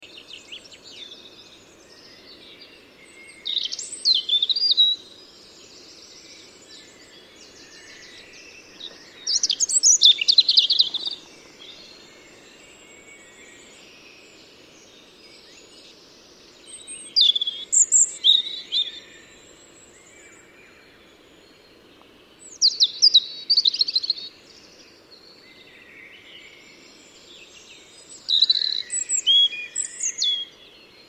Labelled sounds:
European Robin (Erithacus rubecula)
- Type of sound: song
- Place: Chamrousse, Isère, Auvergne-Rhône-Alpes, France
- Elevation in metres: 1600
- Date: 2019-06-10 06:00